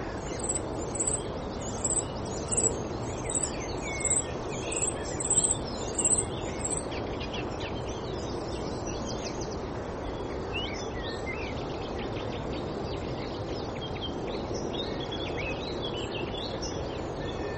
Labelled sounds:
Willow Warbler (Phylloscopus trochilus)